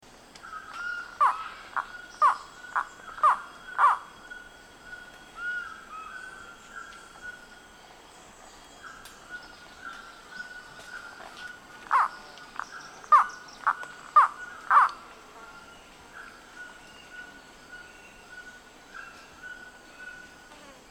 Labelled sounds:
Manu Antbird (Cercomacra manu)
- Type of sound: song
- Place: Cristalino Jungle Lodge, MT, Brazil
- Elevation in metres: 260
- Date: 2012-10-09 08:15
- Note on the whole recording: natural vocalization; song from a male bird high in a dense bamboo patch in primary forest